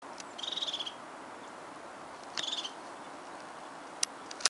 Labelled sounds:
European Crested Tit (Lophophanes cristatus)
- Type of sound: call
- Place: Füllinsdorf, Liestal, Basel-Landschaft, Switzerland
- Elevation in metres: 340
- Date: 2015-02-28 09:15